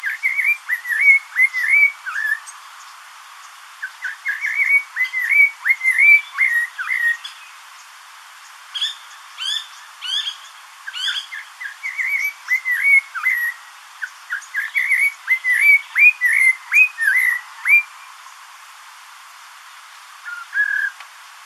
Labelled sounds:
Red-capped Robin-Chat (Cossypha natalensis)
- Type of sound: song
- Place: Port Alfred, Eastern Cape, South Africa
- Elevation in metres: 0
- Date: 2015-04-06 10:43